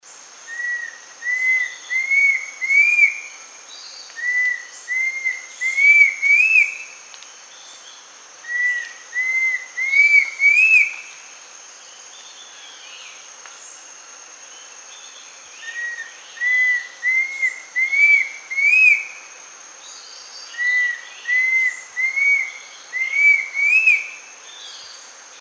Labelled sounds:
Cinnamon Attila (Attila cinnamomeus)
- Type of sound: song
- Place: Cristalino Jungle Lodge, MT, Brazil
- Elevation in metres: 260
- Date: 1997-09-01 06:15
- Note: terra firme forest - vocalizing incessantly in early morning